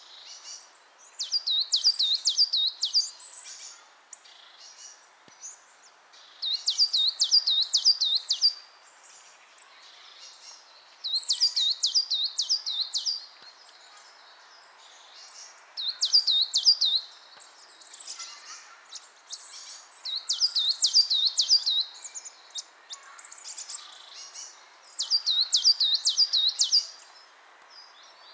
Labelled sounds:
Coal Tit (Periparus ater)
- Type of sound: song
- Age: adult
- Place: Forest NW Eckenhagen, Germany
- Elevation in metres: 340
- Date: 2023-02-22 08:48